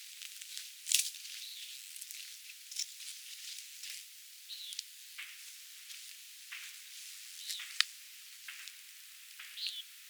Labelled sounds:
Common Nighthawk (Chordeiles minor)
- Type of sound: call
- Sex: male
- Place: Mount Byrant, Klamath County, Oregon, United States
- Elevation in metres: 1500
- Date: 2022-06-05 15:57